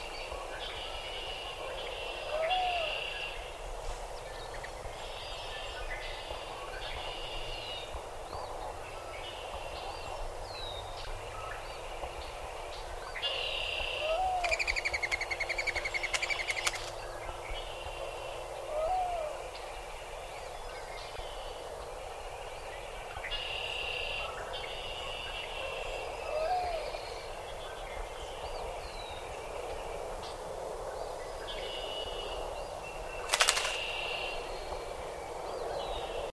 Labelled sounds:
Mourning Dove (Zenaida macroura)
- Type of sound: nest-coo pair at potential nest-site